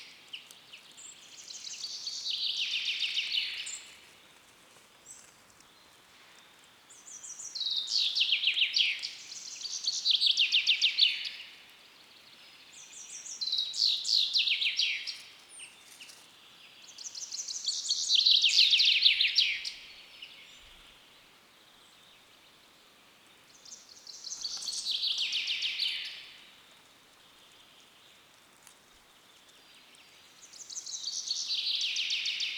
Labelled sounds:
Common Chaffinch (Fringilla coelebs)
- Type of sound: song